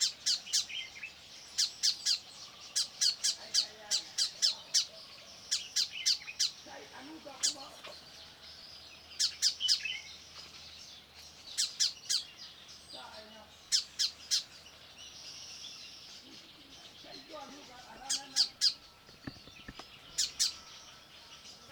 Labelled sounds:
Beautiful Sunbird (Cinnyris pulchellus)
- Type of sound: song